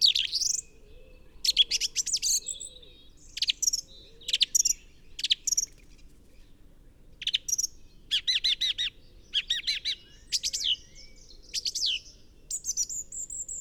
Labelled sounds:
Song Thrush (Turdus philomelos)
- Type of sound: song